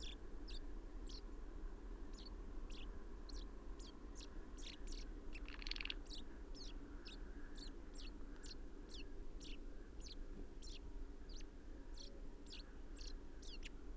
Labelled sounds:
Common Chaffinch (Fringilla coelebs)